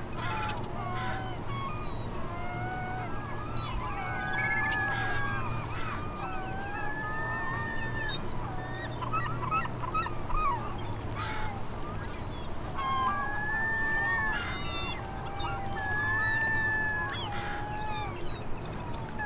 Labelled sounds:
Glaucous-winged Gull (Larus glaucescens)
- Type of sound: call